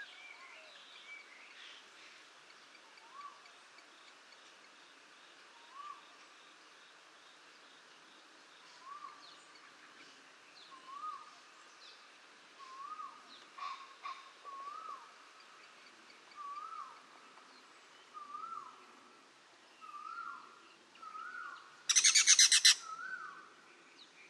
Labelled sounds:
Chestnut-winged Cuckoo (Clamator coromandus)